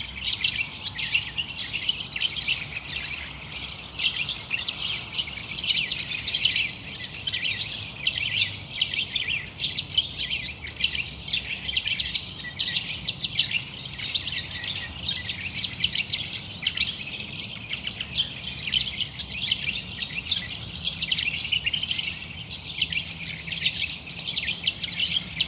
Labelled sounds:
Brown Honeyeater (Lichmera indistincta)
- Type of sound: dawn song